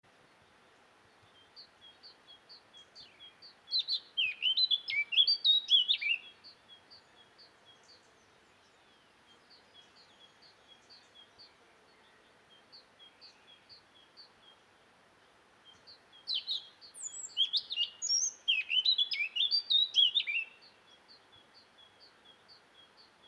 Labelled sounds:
Eurasian Blackcap (Sylvia atricapilla)
- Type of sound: song
- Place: río jándula, sierra de andújar, jaén, andalucía, Spain
- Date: 2017-03-17